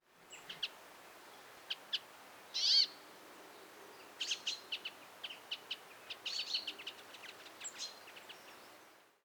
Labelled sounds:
Brambling (Fringilla montifringilla)
- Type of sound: flight call
- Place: Sääre, Saaremaa Parish, Saare County, Estonia
- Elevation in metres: 0
- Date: 2022-10-23 09:00